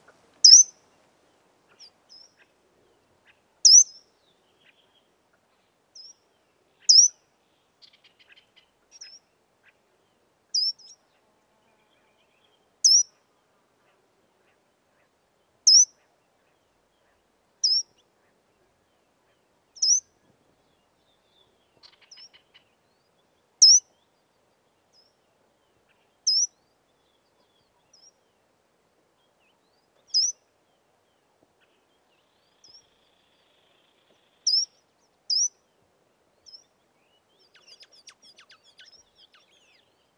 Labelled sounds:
Malachite Sunbird (Nectarinia famosa)
- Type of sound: call
- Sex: male
- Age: adult
- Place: Makana Local Municipality, Western District, Eastern Cape, South Africa
- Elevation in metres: 600
- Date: 2021-09-26 11:30
- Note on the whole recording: A male was calling throughout this clip with a female answering now and again. Another male was calling in the far distance. Recorded in springtime on a warm morning